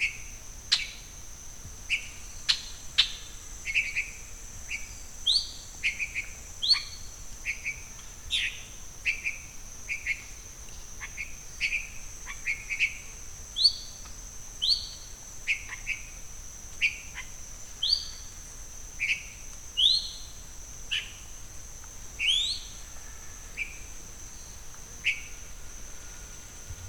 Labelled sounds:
Epaulet Oriole (Icterus cayanensis)
- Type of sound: song